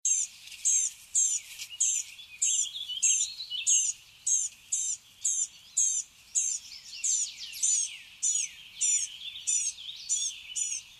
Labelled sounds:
Blue-grey Gnatcatcher (Polioptila caerulea)
- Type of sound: song
- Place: Palmyra, NJ, United States
- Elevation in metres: 5
- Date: 2013-05-02 05:54
- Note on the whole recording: Male close to nest